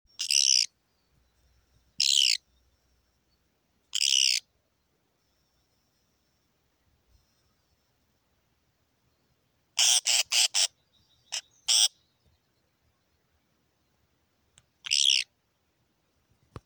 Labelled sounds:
Great Grey Shrike (Lanius excubitor)
- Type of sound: bird in hand
- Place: Vaibla Linnujaam (near Vaibla), Viljandi Parish, Viljandi maakond, Estonia
- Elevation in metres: 40
- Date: 2021-11-13 10:00
- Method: field recording, in the hand
- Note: Recorded with Ulefone Armor 7